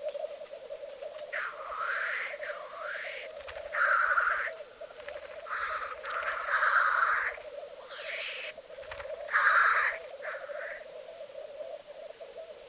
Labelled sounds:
Black Grouse (Lyrurus tetrix)
- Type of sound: lekking